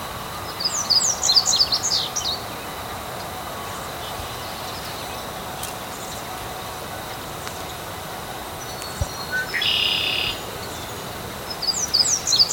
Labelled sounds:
Indigo Bunting (Passerina cyanea)
- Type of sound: song
- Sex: male
- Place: Ernest Oros Nature Preserve, Avenel, New Jersey, United States
- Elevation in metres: 0
- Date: 2020-06-02 07:30
- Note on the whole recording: Wildflower Field